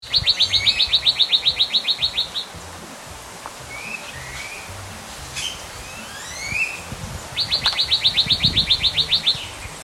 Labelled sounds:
Cozumel Vireo (Vireo bairdi)
- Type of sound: song
- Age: adult
- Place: El Cedral, Cozumel, Quintana Roo, Mexico
- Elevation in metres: 10
- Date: 2023-03-20 08:00
- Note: About 10m in dry scrub forest